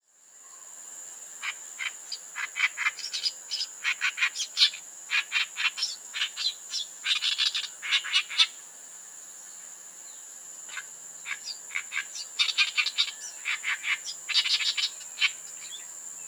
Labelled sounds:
Oriental Reed Warbler (Acrocephalus orientalis)
- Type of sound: subsong
- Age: adult
- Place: Singapore Kranji Marshes, Singapore
- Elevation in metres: 0
- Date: 2024-02-25 10:30